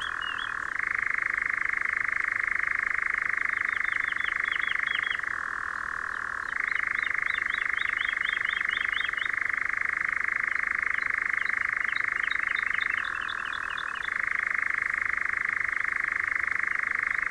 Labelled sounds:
European Nightjar (Caprimulgus europaeus)
- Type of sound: song